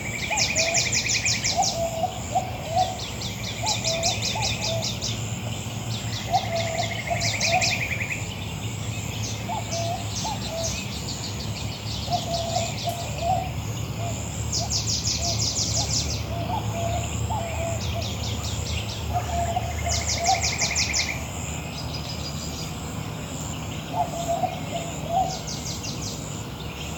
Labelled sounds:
Red-headed Myzomela (Myzomela erythrocephala)
- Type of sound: dawn song
- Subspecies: erythrocephala
- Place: Charles Darwin University, Darwin Municipality, Northern Territory, Australia
- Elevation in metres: 10
- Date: 2021-05-05 06:34
- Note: two birds vocalising in response to one another